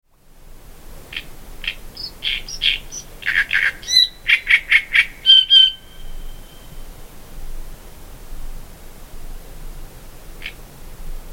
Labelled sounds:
Great Reed Warbler (Acrocephalus arundinaceus)
- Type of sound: song
- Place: Eksjö, Jönköping County, Sweden
- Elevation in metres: 190
- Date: 2014-06-03 00:30